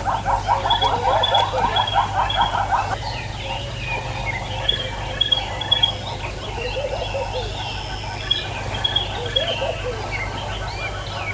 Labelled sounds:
Stierling's Wren-Warbler (Calamonastes stierlingi)
- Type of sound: call